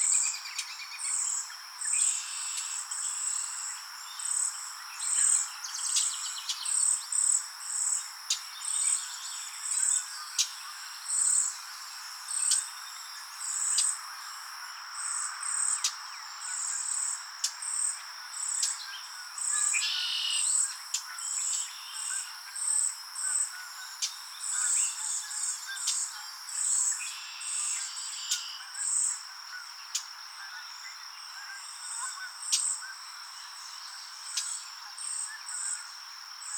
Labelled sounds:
Cedar Waxwing (Bombycilla cedrorum)
- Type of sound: begging call